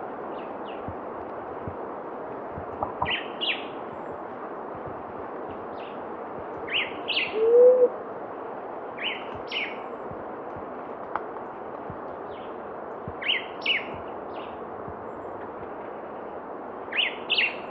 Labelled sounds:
Blue-headed Quail-Dove (Starnoenas cyanocephala)
- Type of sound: song